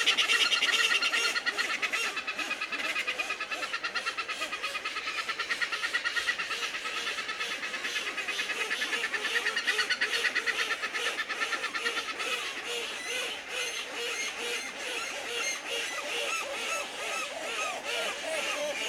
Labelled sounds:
Westland Petrel (Procellaria westlandica)